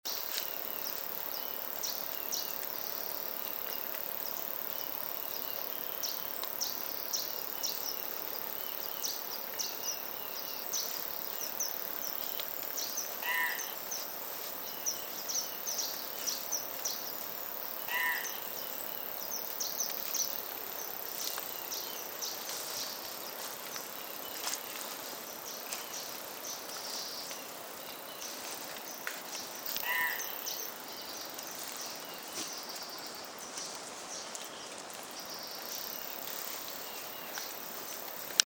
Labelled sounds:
Andean Cock-of-the-rock (Rupicola peruvianus)
- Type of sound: call
- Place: Pava Negra Nature Reserve - Florencia, Caquetá., Colombia
- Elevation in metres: 1400
- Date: 2021-10-24 16:30